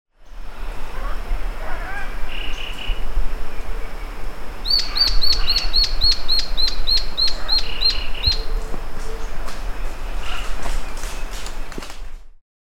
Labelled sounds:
Rough-legged Tyrannulet (Phyllomyias burmeisteri)
- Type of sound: call
- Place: Refugio Los Volcanes, Bolivia
- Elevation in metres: 1100
- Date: 2018-09-10 17:00
- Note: Vocalizations in response to playback, from a bird about 20+m up in semi-humid montane woodland. Simultaneously recorded by Micah Riegner. img: